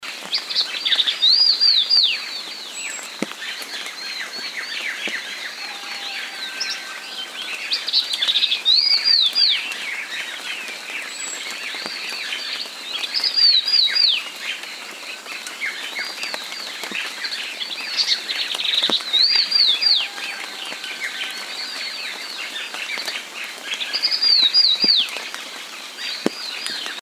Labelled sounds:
Vinous-throated Parrotbill (Sinosuthora webbiana)
- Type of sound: song
- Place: near Dongzhai Nature Reserve, Henan Province, China
- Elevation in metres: 120
- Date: 2014-06-15 05:12